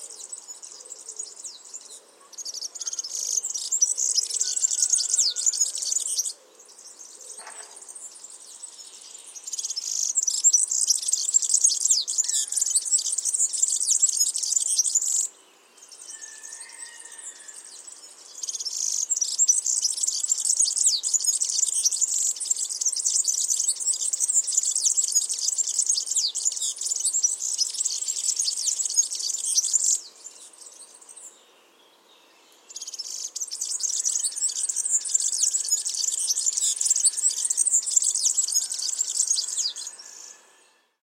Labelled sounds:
European Serin (Serinus serinus)
- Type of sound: song